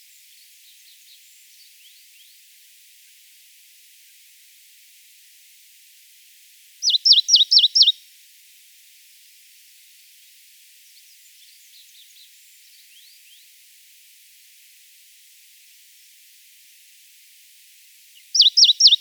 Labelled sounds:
Dusky Warbler (Phylloscopus fuscatus)
- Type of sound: song